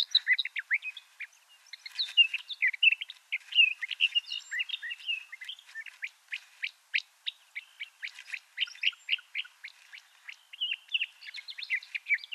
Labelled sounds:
Sage Thrasher (Oreoscoptes montanus)
- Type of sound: song